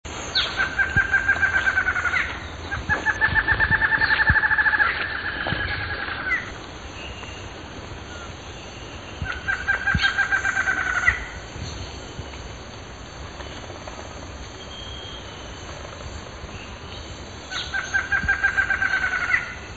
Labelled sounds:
Lined Antshrike (Thamnophilus tenuepunctatus)
- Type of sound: song
- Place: Archidona-Loreto Road, Ecuador
- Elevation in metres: 1000
- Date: 1990-07-22